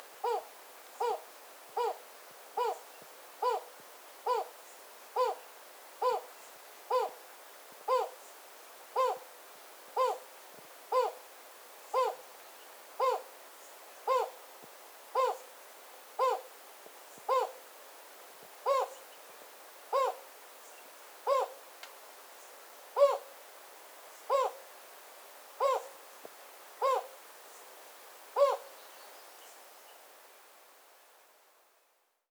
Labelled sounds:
Jocotoco Antpitta (Grallaria ridgelyi)
- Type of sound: call
- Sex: male
- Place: Zamora-Chinchipe: Tapichalaca reserve, Ecuador
- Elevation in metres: 2500
- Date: 2023-12-25 08:00
- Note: same ind. as XC858971